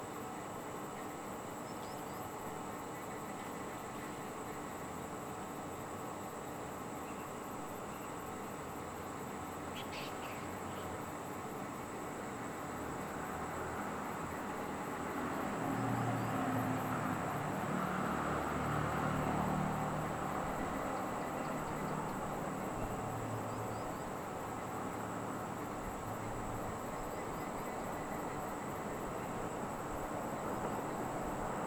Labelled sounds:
Common Sandpiper (Actitis hypoleucos)
- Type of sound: flight call, nocturnal flight call
- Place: Thimbirigasyaya (near Colombo), Colombo, Western Province, Sri Lanka
- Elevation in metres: 10
- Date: 2020-04-13 22:30